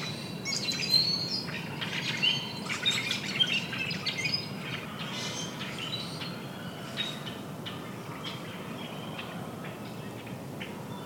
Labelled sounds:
Rusty Blackbird (Euphagus carolinus)